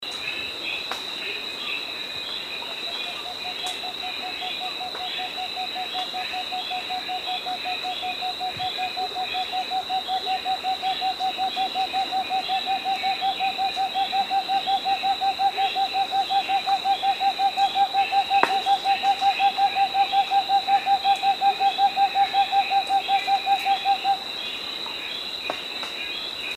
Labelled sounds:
Rufescent Screech Owl (Megascops ingens)
- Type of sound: song
- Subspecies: colombianus
- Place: Otun Quimbaya Reserve, Colombia
- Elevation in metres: 1900